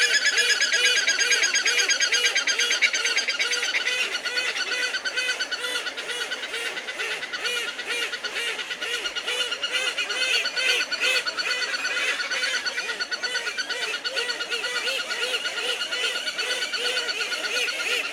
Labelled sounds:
Westland Petrel (Procellaria westlandica)